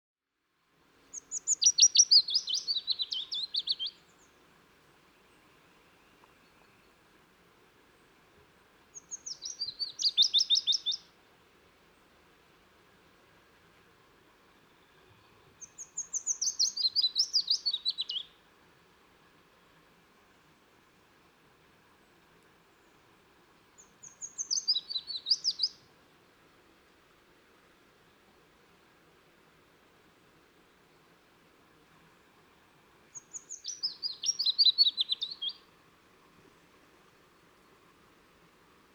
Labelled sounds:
Willow Warbler (Phylloscopus trochilus)
- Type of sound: song
- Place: Brumunddal, Langodden, Furnesfjorden, Norway
- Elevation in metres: 120
- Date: 2019-05-08 16:57